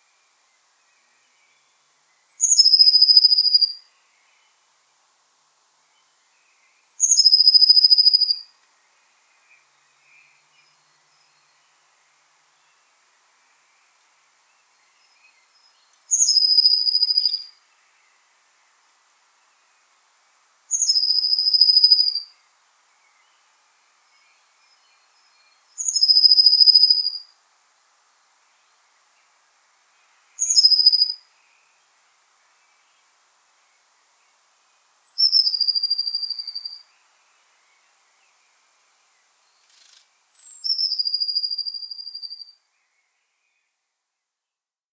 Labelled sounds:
Eurasian Blue Tit (Cyanistes caeruleus)
- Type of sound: song